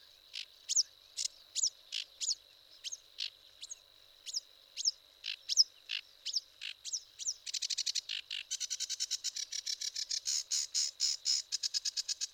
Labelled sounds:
Sedge Warbler (Acrocephalus schoenobaenus)
- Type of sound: song